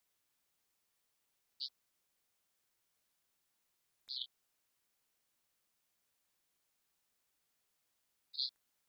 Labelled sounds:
Eastern Meadowlark (Sturnella magna)
- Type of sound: call
- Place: Middletown, New Castle County, Delaware, United States
- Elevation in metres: 10
- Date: 2016-06-09 17:30
- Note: Wind was so loud that I had to filter out everything but the call